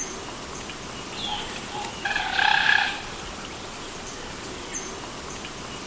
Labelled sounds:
African Broadbill (Smithornis capensis)
- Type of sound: call
- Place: Makhado, Far North, Limpopo, South Africa
- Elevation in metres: 1300
- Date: 2015-12-13 12:00
- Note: A single bird seen calling in a display flight while hopping off a branch and looping around and landing on the same spot on the branch in a forest